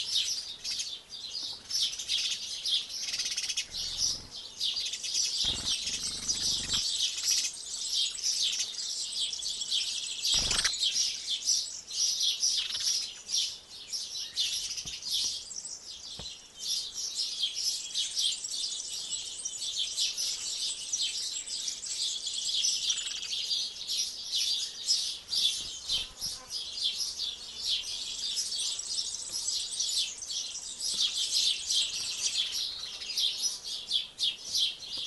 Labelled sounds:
House Sparrow (Passer domesticus)